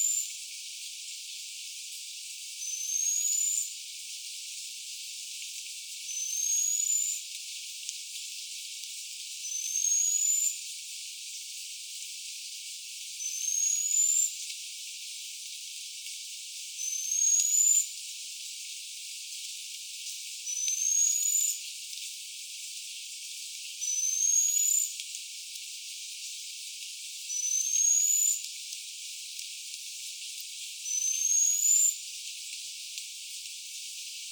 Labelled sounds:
Black-streaked Puffbird (Malacoptila fulvogularis)
- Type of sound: song